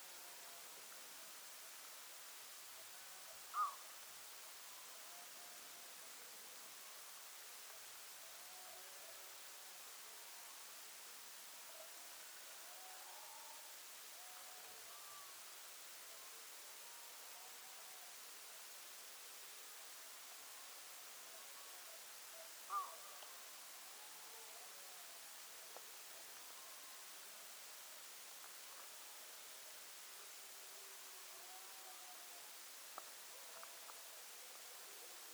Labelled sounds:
Eurasian Bittern (Botaurus stellaris)
- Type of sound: nocturnal flight call